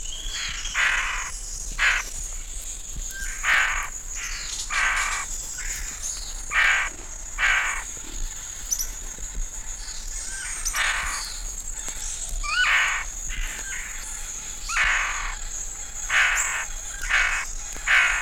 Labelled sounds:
Mouse-colored Antshrike (Thamnophilus murinus)
- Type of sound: call
- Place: km 88 area, Bolivar 100 -, Venezuela
- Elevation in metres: 200
- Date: 1994-10-22 08:30